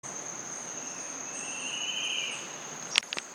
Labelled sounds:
Spotted Woodcreeper (Xiphorhynchus erythropygius)
- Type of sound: song
- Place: Reserva Natural de las Aves El Pangán, Carretera a Barbacoas, Junin, Nariño., Colombia
- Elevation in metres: 1100
- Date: 2020-03-18 09:17
- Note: Grabación realizada con grabadora de voz SONY y cortada con la app Sound Organizer. Borde de camino en el sector del lindero con la Vereda El Gualte